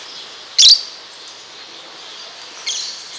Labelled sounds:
Fischer's Lovebird (Agapornis fischeri)
- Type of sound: flight call
- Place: Lège-Cap-Ferret, Gironde, Nouvelle-Aquitaine, France
- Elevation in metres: 10
- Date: 2019-10-23 09:00